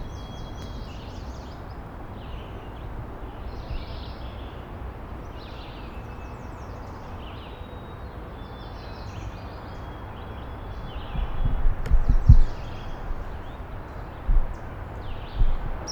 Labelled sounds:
White-throated Sparrow (Zonotrichia albicollis)
- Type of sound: song